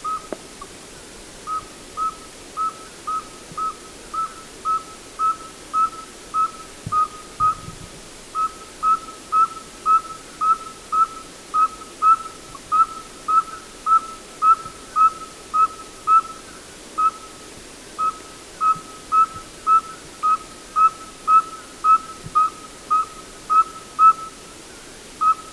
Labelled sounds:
Northern Saw-whet Owl (Aegolius acadicus)
- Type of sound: song